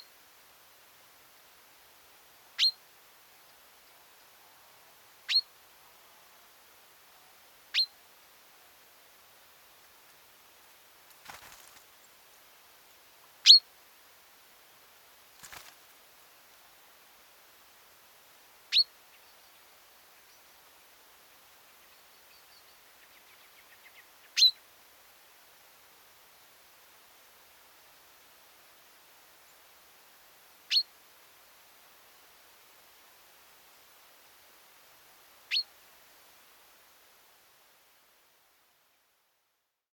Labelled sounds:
Common Chaffinch (Fringilla coelebs)
- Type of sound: call